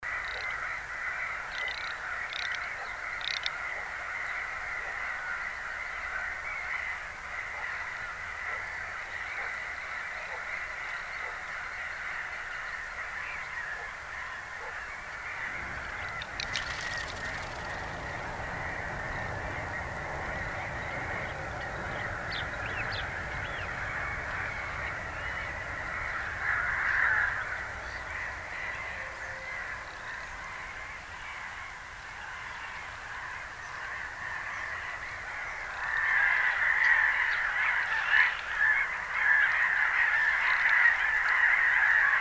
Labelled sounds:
Garganey (Spatula querquedula)
- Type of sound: call, flight call, song
- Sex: male
- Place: Pomiechówek (near Pomiechowo), Nowy Dwór Mazowiecki County, Masovian Voivodeship, Poland
- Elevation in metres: 70
- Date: 2013-04-22 20:00